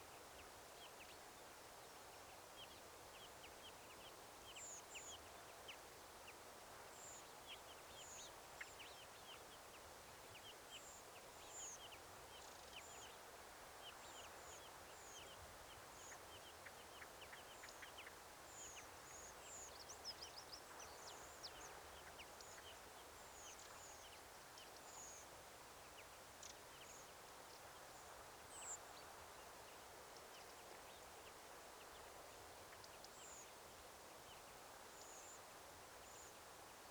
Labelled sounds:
Eurasian Bullfinch (Pyrrhula pyrrhula)
- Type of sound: flight call
- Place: Armorique Natural Regional Park (near Ouessant), Finistère, Bretagne, France
- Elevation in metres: 30
- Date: 2018-10-30 09:00